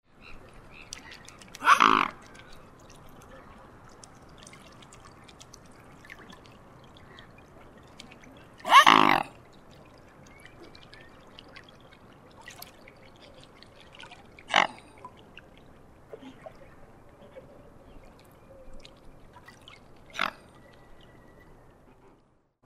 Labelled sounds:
Mute Swan (Cygnus olor)
- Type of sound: call
- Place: Irvine harbour, Ayrshire, United Kingdom
- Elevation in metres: 0
- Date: 2010-02-07 08:00
- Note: Snorting calls